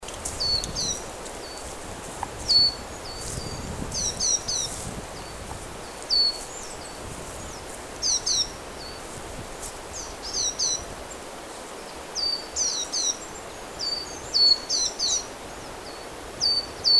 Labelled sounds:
Coal Tit (Periparus ater)
- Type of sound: call
- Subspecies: ater
- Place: Plateau de Beille, Pech, Midi-Pyrenees, France
- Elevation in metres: 1800
- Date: 2011-05-15
- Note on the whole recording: Two birds making contact calls as they moved through pine boughs